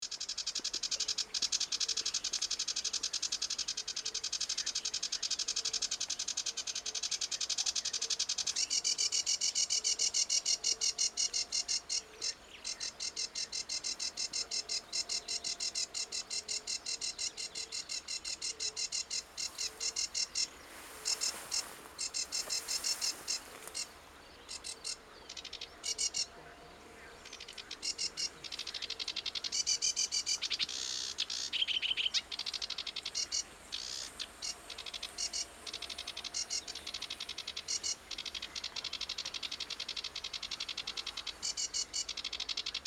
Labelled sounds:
Sedge Warbler (Acrocephalus schoenobaenus)
- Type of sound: song
- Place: Toky, Pidvolochys'kyi district, Ternopil's'ka oblast, Ukraine
- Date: 2020-06-07 20:00